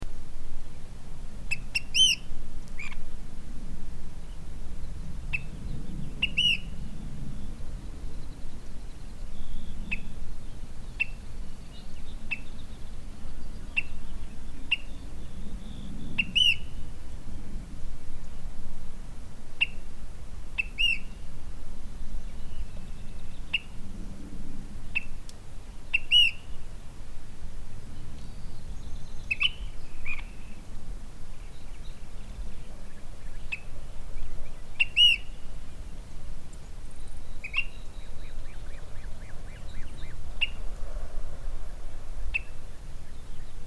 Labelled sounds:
Ash-throated Flycatcher (Myiarchus cinerascens)
- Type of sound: song
- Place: Plateau N of Paradox Valley, Montrose County, Colorado, United States
- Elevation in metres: 1900
- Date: 2014-05-23 09:43
- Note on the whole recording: Extended song sequence by bird perched atop pinyon in PJ woodland, about 10m from mic. Wind noise below 100 Hz filtered